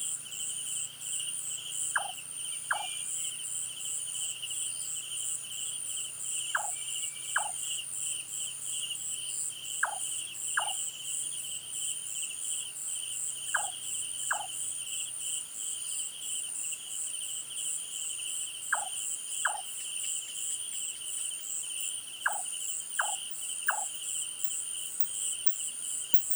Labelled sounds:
Large-tailed Nightjar (Caprimulgus macrurus)
- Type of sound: song